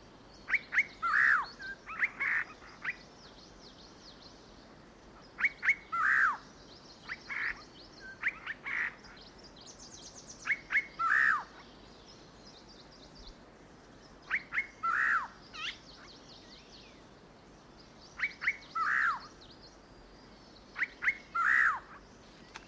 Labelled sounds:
Great Parrotbill (Conostoma aemodium)
- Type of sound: song